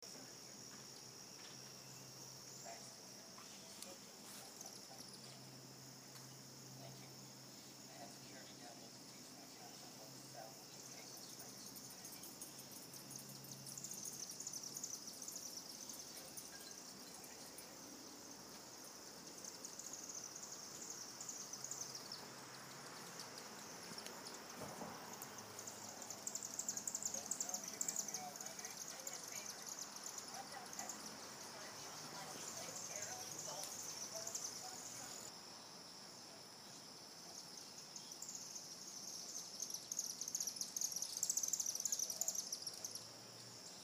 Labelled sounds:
Chimney Swift (Chaetura pelagica)
- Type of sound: flight call
- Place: Yorktown (near Yorktown Heights), Westchester County, New York, United States
- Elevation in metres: 130
- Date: 2014-08-09 20:00
- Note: A group of Chimney Swift chasing one another around prior to roosting